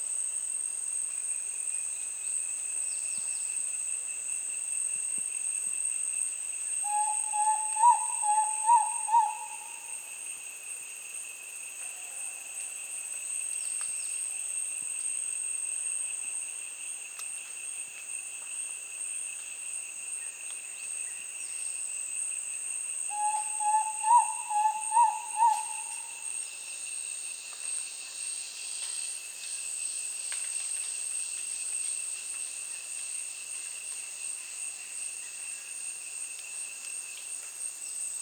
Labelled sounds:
Spotted Antpitta (Hylopezus macularius)
- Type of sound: song